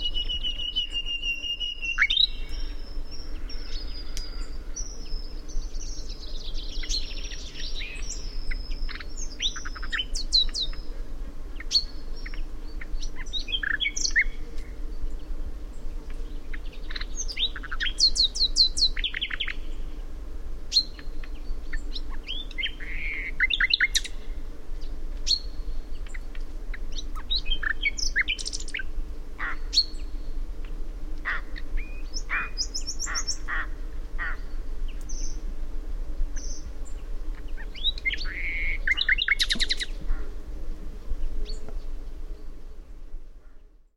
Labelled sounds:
Common Nightingale (Luscinia megarhynchos)
- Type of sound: song